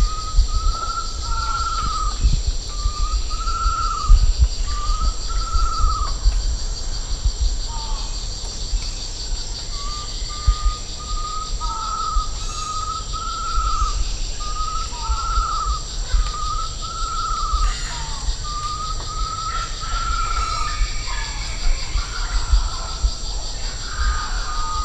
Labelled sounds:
Great Tinamou (Tinamus major)
- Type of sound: song